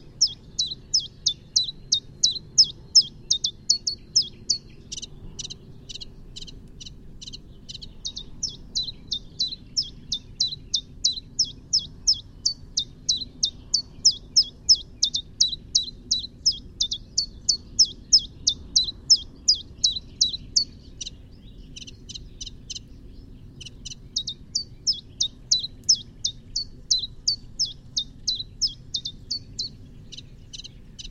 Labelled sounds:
Common Chiffchaff (Phylloscopus collybita)
- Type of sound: song